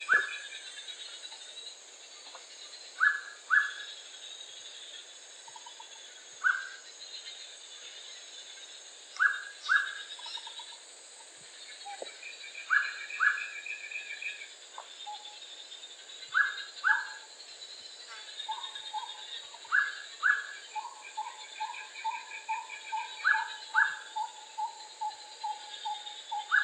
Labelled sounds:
Hooded Pitta (Pitta sordida)
- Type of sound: song
- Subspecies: mulleri
- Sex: male
- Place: Kelumpang Hulu, Kotabaru Regency, South Kalimantan, Indonesia
- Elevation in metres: 40
- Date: 2021-09-09 16:00
- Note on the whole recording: high pass filter at 12 dB at 500 khz and low pass filter 12 dB at 5000 khz. Zoom H5+SGH-06